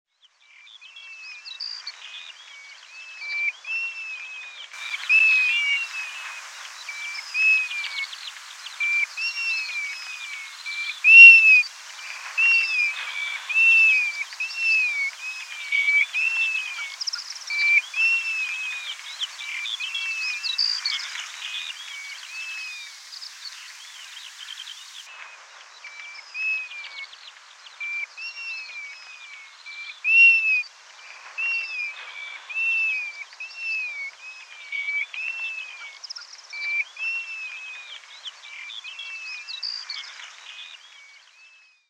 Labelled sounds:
European Golden Plover (Pluvialis apricaria)
- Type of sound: song
- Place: Lewis, United Kingdom
- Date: 2002-06-14